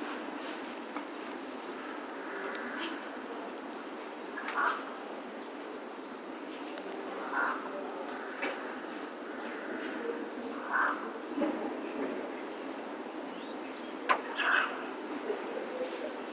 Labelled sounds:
Rook (Corvus frugilegus)
- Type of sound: call